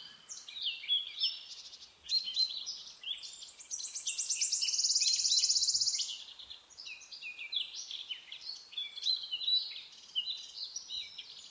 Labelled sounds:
Wood Warbler (Phylloscopus sibilatrix)
- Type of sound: song